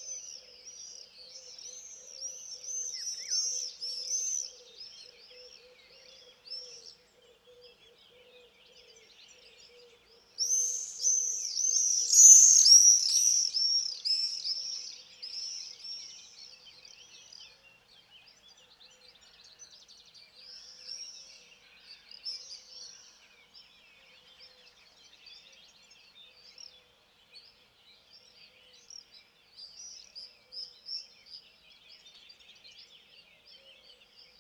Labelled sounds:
Common Swift (Apus apus)
- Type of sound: flight call